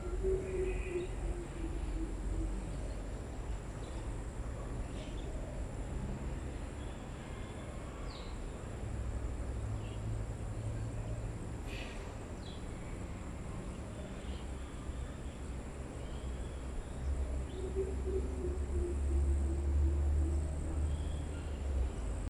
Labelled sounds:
Greater Coucal (Centropus sinensis)
- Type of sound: call
- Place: Stapok area of Batu Kawa, Bahagian Kuching, Sarawak, Malaysia
- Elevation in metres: 20
- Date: 2019-12-17 09:22